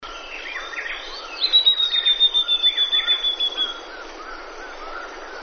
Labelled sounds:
Rufous-breasted Leaftosser (Sclerurus scansor)
- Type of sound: song
- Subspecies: cearensis
- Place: Ubajara, Ceara, Brazil
- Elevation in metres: 850
- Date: 2013-05-14 06:00